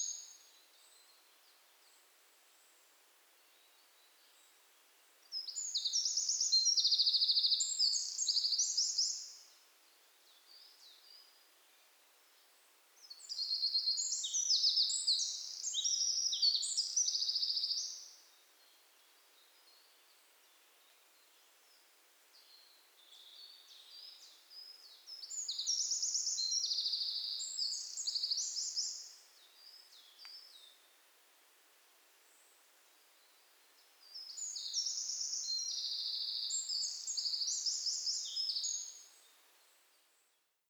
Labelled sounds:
Eurasian Wren (Troglodytes troglodytes)
- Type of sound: song